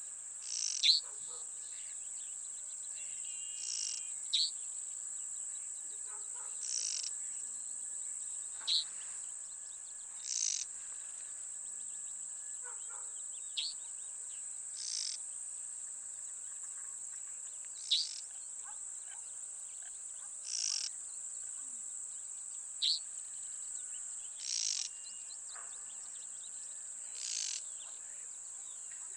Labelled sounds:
Eastern Meadowlark (Sturnella magna)
- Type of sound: call